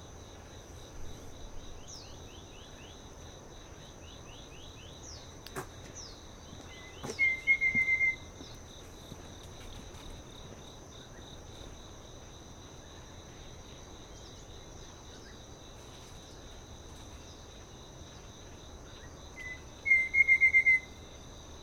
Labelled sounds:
Rufous-capped Babbler (Cyanoderma ruficeps)
- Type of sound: song